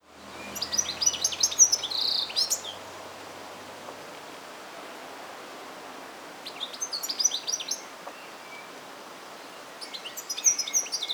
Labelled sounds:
European Goldfinch (Carduelis carduelis)
- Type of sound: song
- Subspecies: parva
- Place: Madeira, Madeira, Portugal
- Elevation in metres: 650
- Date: 2016-04-30 15:45